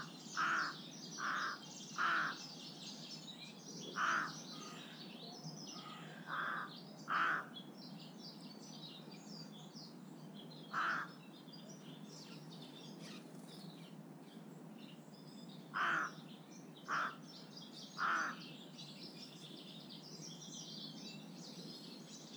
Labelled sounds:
Carrion Crow (Corvus corone)
- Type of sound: call, flight call
- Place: Bobingen / Schwettinger -in Bayern, Germany
- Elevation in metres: 516
- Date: 2022-10-18